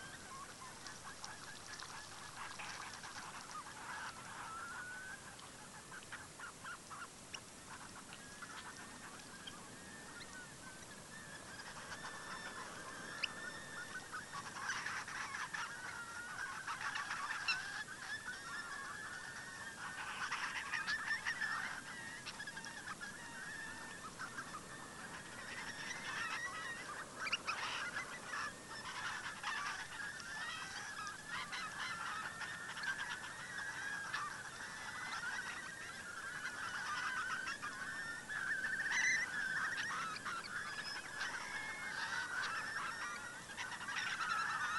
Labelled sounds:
Eurasian Whimbrel (Numenius phaeopus)
- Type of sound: chatter
- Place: Coddstown, Wexford, County Wexford, Ireland
- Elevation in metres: 0
- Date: 2022-04-29 02:00